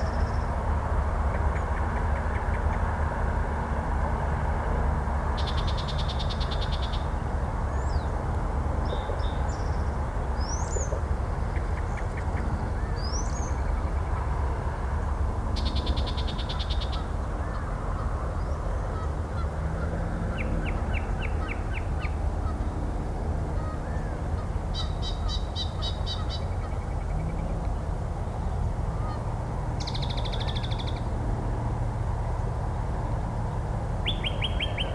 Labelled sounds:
Yellow-breasted Chat (Icteria virens)